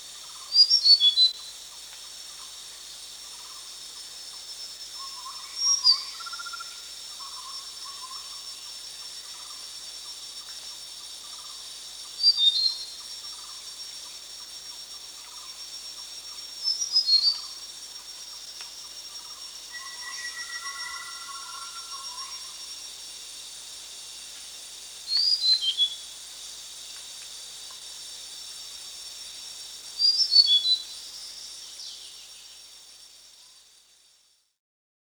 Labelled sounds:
Bornean Blue Flycatcher (Cyornis superbus)
- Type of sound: song